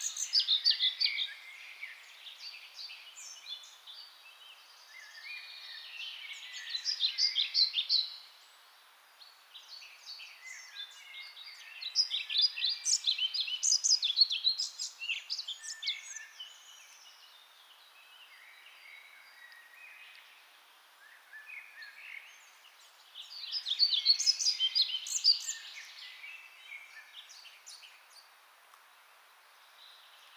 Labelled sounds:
European Pied Flycatcher (Ficedula hypoleuca)
- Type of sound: song